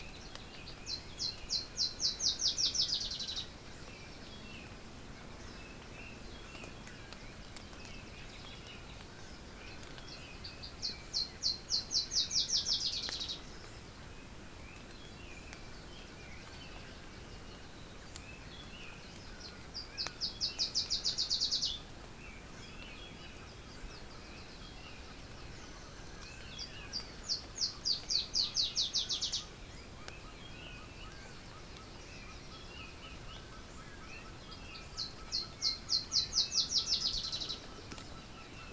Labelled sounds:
Black-crested Warbler (Myiothlypis nigrocristata)
- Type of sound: song
- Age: adult
- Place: Calacali (near Quito), Metropolitan District of Quito, Pichincha, Ecuador
- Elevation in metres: 2600
- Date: 2023-02-14 05:50
- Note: No modification. Forest with low trees, along a trail